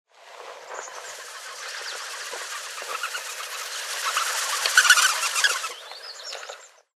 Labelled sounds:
Snow Pigeon (Columba leuconota)
- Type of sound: wing noise
- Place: Sela pass area, Arrunachal Pradesh, India
- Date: 2018-04-04 06:30
- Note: Wing noise of a group in flight